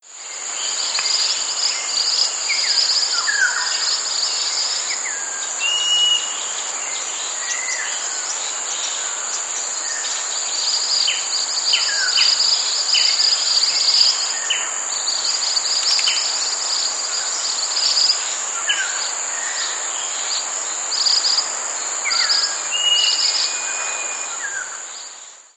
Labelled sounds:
Ashy Minivet (Pericrocotus divaricatus)
- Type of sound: call
- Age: adult
- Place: Aft W'Lands Rd (near Singapore), Singapore
- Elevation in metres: 10
- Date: 2020-03-06 09:30